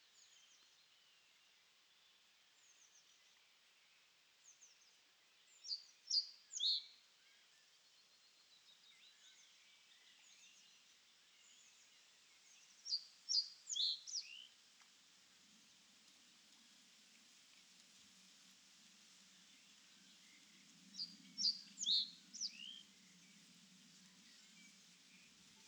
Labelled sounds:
Common Reed Bunting (Emberiza schoeniclus)